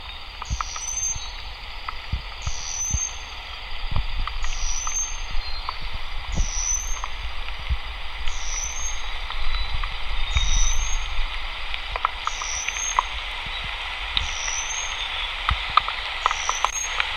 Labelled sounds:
Taliabu Bush Warbler (Locustella portenta)
- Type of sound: song
- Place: North Taliabu, Kepulauan Sula, North Maluku, Indonesia
- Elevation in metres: 800
- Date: 2009-11-08 08:00